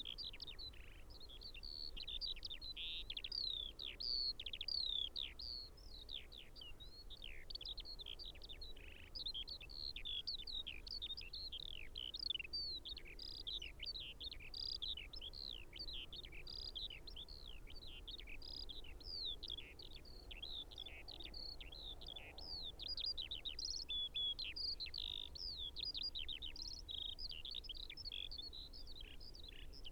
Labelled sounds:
Eurasian Skylark (Alauda arvensis)
- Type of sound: song